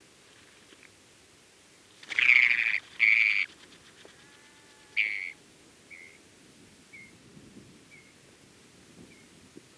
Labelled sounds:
Eurasian Dotterel (Charadrius morinellus)
- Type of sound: flight call
- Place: Stanage Edge, Derbyshire, England, United Kingdom
- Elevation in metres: 420
- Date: 1977-08-23 11:30
- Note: taking flight